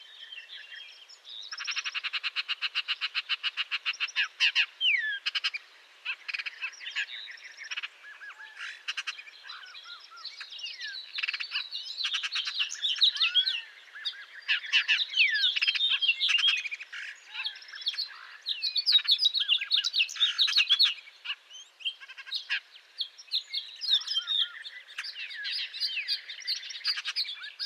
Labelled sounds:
Bullock's Oriole (Icterus bullockii)